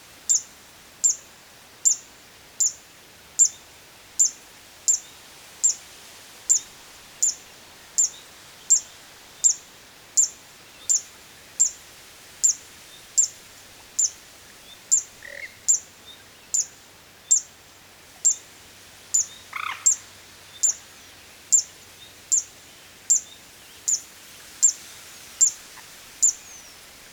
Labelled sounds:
Zitting Cisticola (Cisticola juncidis)
- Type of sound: flight call